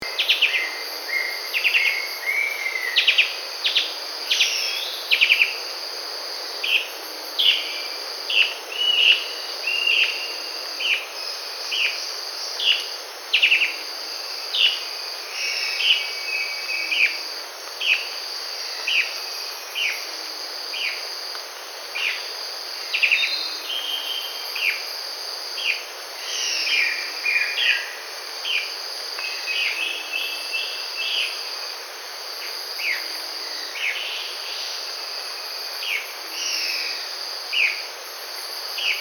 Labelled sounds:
Dugand's Antwren (Herpsilochmus dugandi)
- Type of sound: call
- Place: Yasuní Research Station, Parque Nacional Yasuní, Orellana, Ecuador
- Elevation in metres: 280
- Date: 2008-01-07 08:00